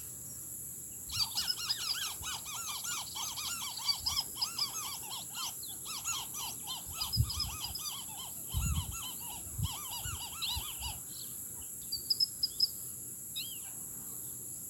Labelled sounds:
White-browed Crake (Poliolimnas cinereus)
- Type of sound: call